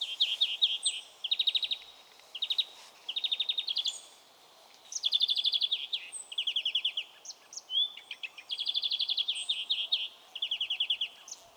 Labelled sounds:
European Greenfinch (Chloris chloris)